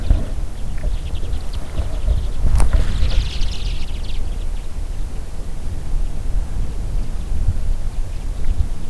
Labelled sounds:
Common Redpoll (Acanthis flammea)
- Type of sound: call
- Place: Uppsala, Uppsala län, Sweden
- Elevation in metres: 50
- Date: 2020-01-26 11:00
- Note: A group of 50 feeding common redpolls